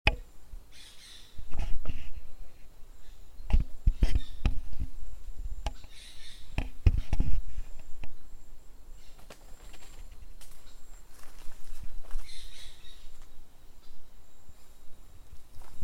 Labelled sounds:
Olive-throated Parakeet (Eupsittula nana)
- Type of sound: call
- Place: The Lodge at Pico Bonito, El Pino, Atlantida, Honduras
- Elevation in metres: 120
- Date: 2014-10-15 11:00